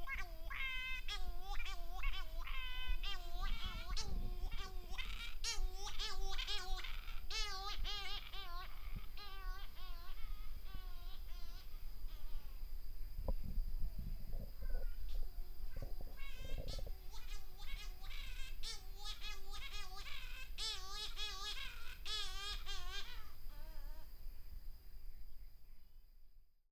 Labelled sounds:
Cory's Shearwater (Calonectris borealis)
- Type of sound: flight call